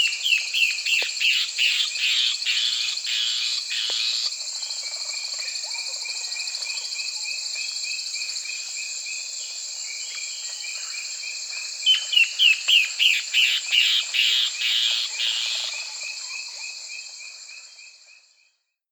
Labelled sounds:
Peruvian Warbling Antbird (Hypocnemis peruviana)
- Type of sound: song